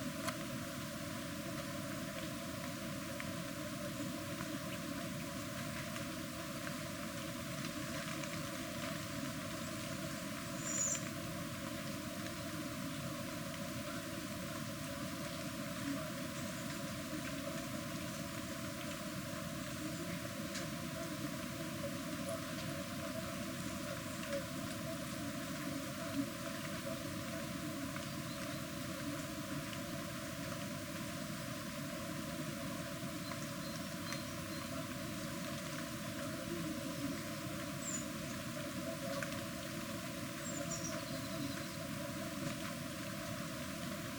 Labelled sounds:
Common Blackbird (Turdus merula)